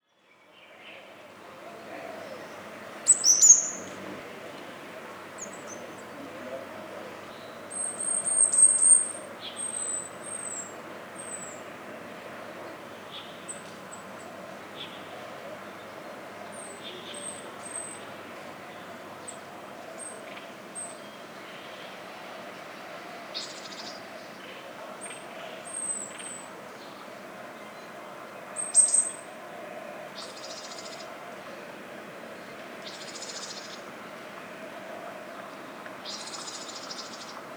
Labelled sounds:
Japanese Tit (Parus minor)
- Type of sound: call
- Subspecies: minor
- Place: Tianlin Community, Shanghai, China
- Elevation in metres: 10
- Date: 2023-01-11 09:33